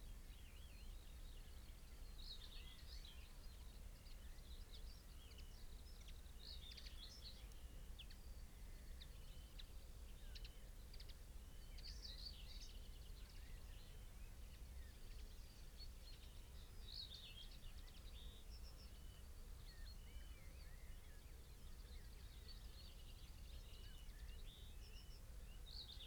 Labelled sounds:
Common Whitethroat (Curruca communis)
- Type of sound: song